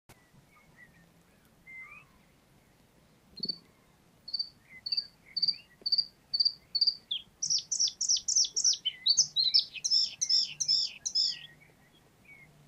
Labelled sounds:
Bluethroat (Luscinia svecica)
- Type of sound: song
- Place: Oder-Spree (near Storkow (Mark)), Brandenburg, Germany
- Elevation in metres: 30
- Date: 2016-04-02 05:30